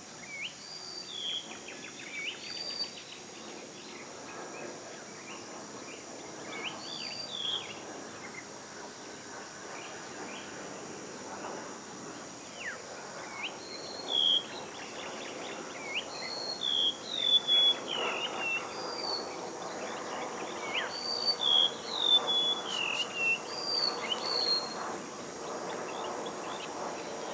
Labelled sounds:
Golden-bellied Gerygone (Gerygone sulphurea)